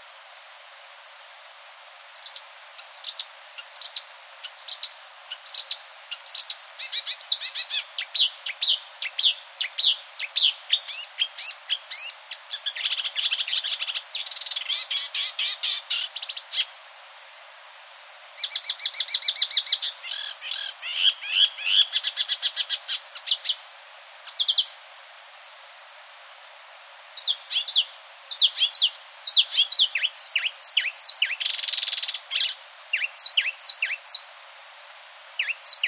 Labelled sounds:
Marsh Warbler (Acrocephalus palustris)